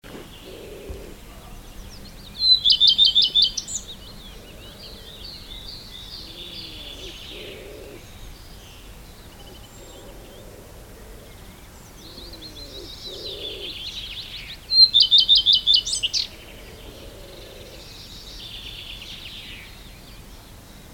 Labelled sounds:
Common Redstart (Phoenicurus phoenicurus)
- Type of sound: song
- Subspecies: phoenicurus
- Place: Korshavn, Denmark
- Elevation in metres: 4
- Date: 2020-06-02 10:16